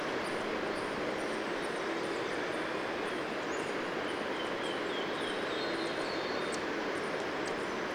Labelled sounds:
Olivaceous Woodcreeper (Sittasomus griseicapillus)
- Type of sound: song
- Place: Camino Shueller, Yulitunqui, Pozuzo, Pasco, Peru
- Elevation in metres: 1000
- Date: 2010-08-24 6:28